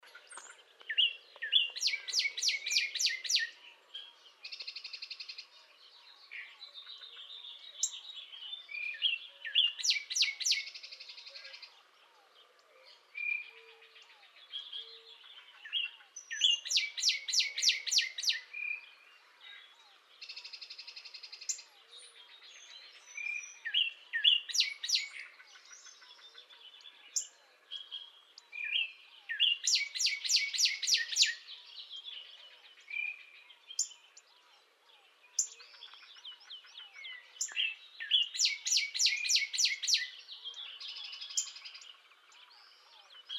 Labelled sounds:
Northern Cardinal (Cardinalis cardinalis)
- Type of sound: call, song
- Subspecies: superbus
- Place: San Bernardino National Wildlife Refuge, Cochise County, Arizona, United States
- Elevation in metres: 1100
- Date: 2015-06-07 12:19
- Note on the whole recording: male singing, female calling